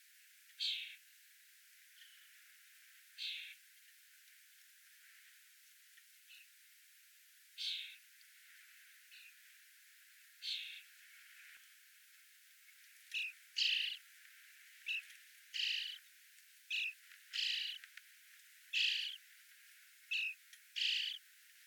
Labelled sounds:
Spotless Starling (Sturnus unicolor)
- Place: Campo de Belchite (near Codo), Zaragoza, Aragon, Spain
- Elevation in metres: 260
- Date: 2023-05-13 12:00